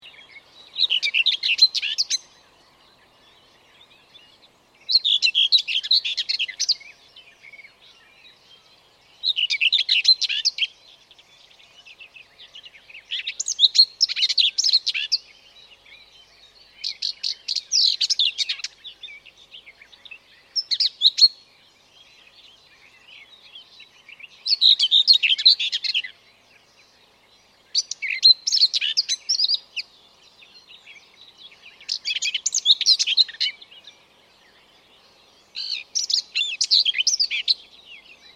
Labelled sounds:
Common Whitethroat (Curruca communis)
- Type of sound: song
- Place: Mörkö, Södermanland, Sweden
- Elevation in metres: 0
- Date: 2016-06-03 00:00